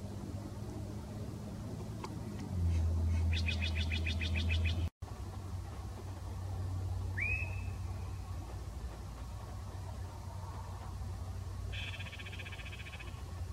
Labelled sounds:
Yellow-breasted Chat (Icteria virens)